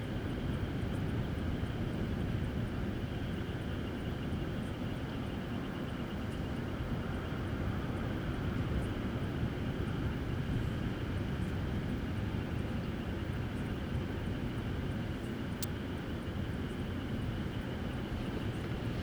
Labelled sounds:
Speckled Bush-cricket (Leptophyes punctatissima)
- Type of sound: calling song
- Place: Corsica, Col de Vergio, France
- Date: 2006-07-30 00:03